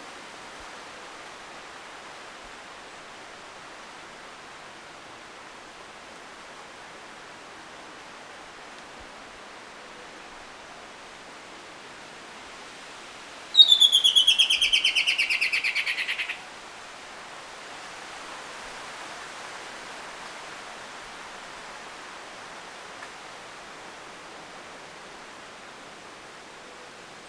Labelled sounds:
White-bellied Antbird (Myrmeciza longipes)
- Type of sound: song